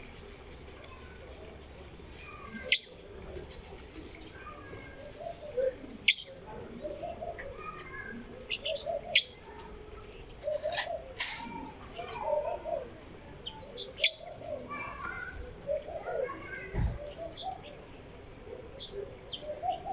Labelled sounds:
Compact Weaver (Ploceus superciliosus)
- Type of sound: call, song
- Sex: female, male
- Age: adult
- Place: Gwarinpa Estate, Abuja, Federal Capital Territory, Nigeria
- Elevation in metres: 460
- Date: 2020-12-30 15:00
- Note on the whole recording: Sounds from at least two individuals